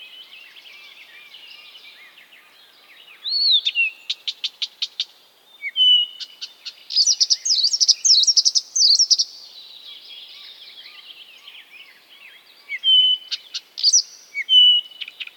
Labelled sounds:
Blyth's Reed Warbler (Acrocephalus dumetorum)
- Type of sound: song